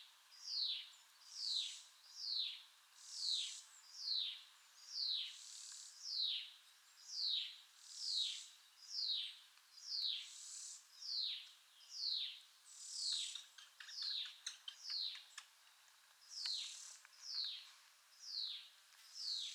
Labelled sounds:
Crescent-chested Warbler (Oreothlypis superciliosa)
- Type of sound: song